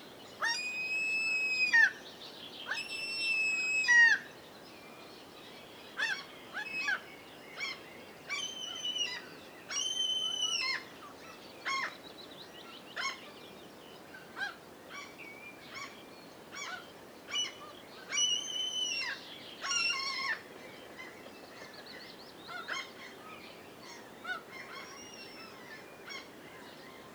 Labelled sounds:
Common Gull (Larus canus)